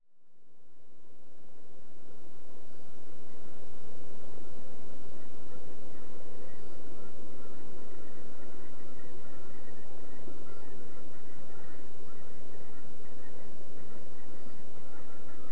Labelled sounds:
Barnacle Goose (Branta leucopsis)
- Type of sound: nocturnal flight call
- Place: Landsort, Nynäshamn Municipality, Stockholms län, Sweden
- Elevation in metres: 10
- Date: 2023-05-14 01:00
- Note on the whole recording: Large flock migrating at night